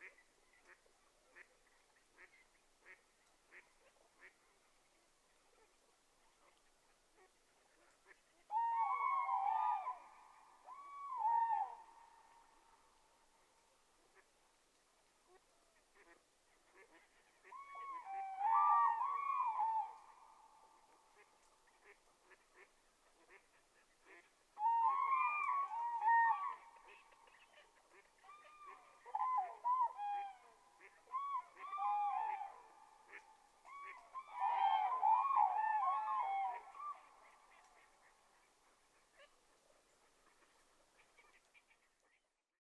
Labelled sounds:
Common Crane (Grus grus)
- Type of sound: call